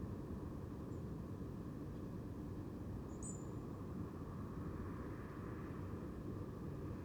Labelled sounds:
European Robin (Erithacus rubecula)
- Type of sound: nocturnal flight call
- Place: Leno, Provincia di Brescia, Lombardia, Italy
- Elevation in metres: 70
- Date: 2023-09-26 23:30